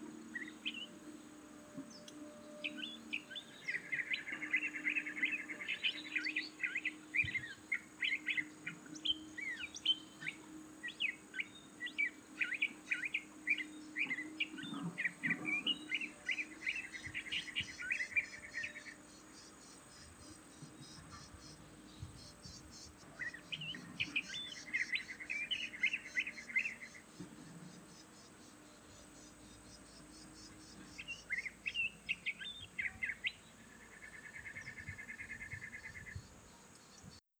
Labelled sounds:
Curve-billed Thrasher (Toxostoma curvirostre)
- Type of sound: song